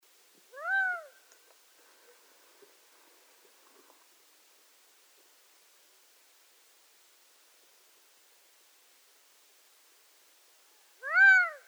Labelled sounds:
Gambel's Quail (Callipepla gambelii)
- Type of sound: call
- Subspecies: gambelii
- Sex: male
- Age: adult
- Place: Papago Well, Cabeza Prieta NWR, United States
- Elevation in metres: 280
- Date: 2019-02-26 06:18
- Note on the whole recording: soft calling at dawn; interval altered at 2:45 for more from 6:25 a.m., stronger advertising calls; another bird in the background with "song" at one point; 200m